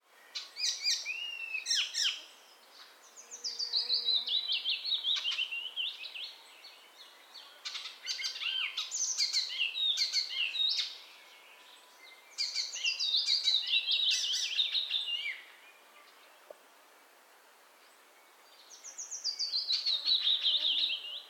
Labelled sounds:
Icterine Warbler (Hippolais icterina)
- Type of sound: song
- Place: Mścichy, Gmina Radziłów, grajewski, podlaskie, Poland
- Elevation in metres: 100
- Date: 2022-06-05 20:40
- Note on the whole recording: marsh, isolated bushes and trees; such as XC743429